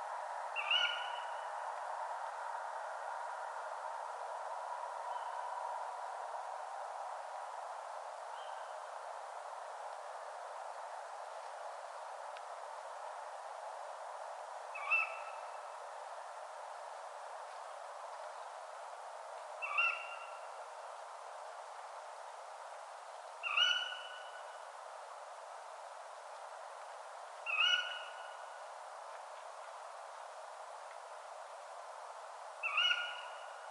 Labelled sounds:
Tawny Owl (Strix aluco)
- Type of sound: call